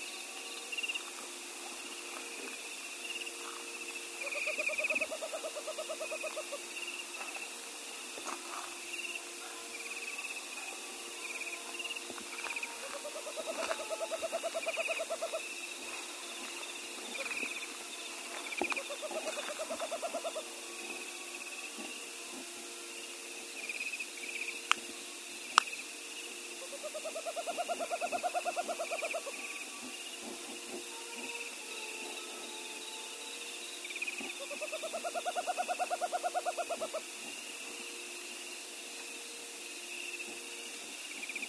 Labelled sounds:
Koepcke's Screech Owl (Megascops koepckeae)
- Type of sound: song